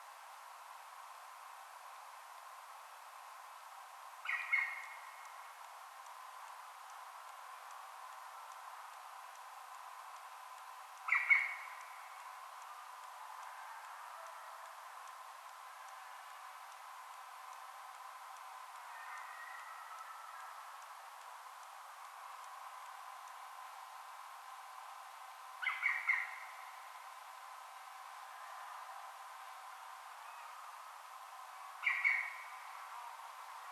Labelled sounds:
European Green Woodpecker (Picus viridis)
- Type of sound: call